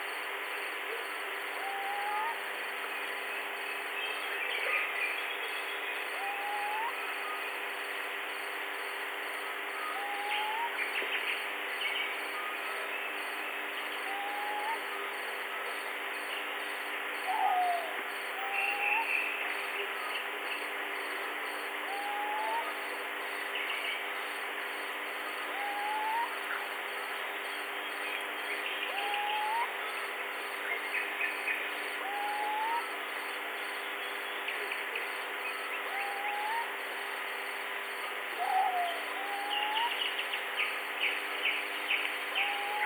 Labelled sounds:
Tawny Owl (Strix aluco)
- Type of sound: song